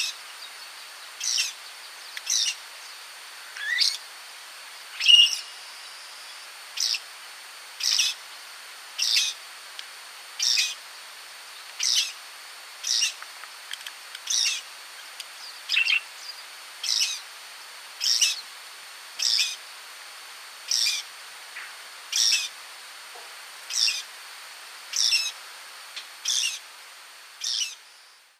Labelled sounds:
Great Grey Shrike (Lanius excubitor)
- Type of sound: song